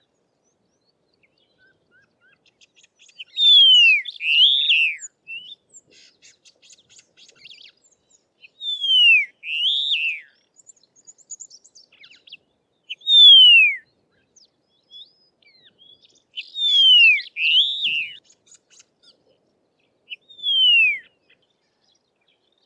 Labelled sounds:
Karoo Long-billed Lark (Certhilauda subcoronata)
- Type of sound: song